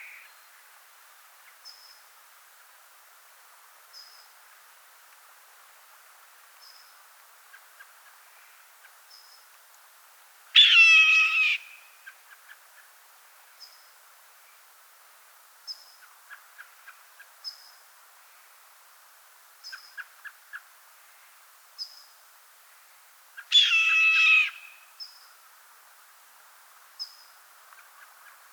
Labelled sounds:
Red-tailed Hawk (Buteo jamaicensis)
- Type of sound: flight call